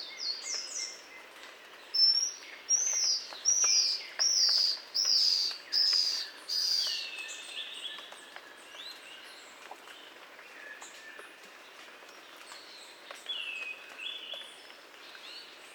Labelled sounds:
Scaled Antbird (Drymophila squamata)
- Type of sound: song